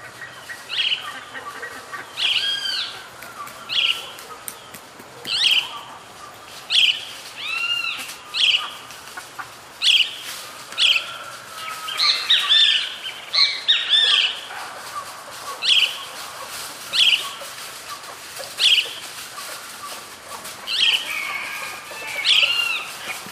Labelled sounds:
Boat-billed Flycatcher (Megarynchus pitangua)